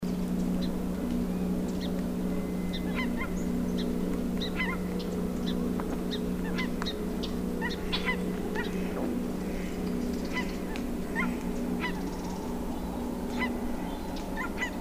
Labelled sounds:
Cackling Goose (Branta hutchinsii)
- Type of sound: call
- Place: Rocky Point Bird Observatory, Metchosin, Vancouver Island, BC, Canada
- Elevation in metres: 0
- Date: 2014-10-04 07:30
- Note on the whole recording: calls in flight